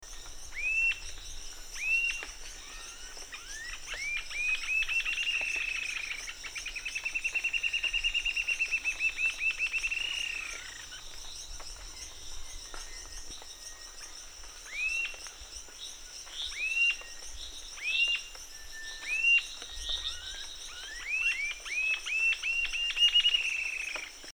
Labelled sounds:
Bluish-fronted Jacamar (Galbula cyanescens)
- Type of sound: call, song
- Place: Porto Velho, Rondônia, Brazil
- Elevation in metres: 150
- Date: 2015-03-16 08:30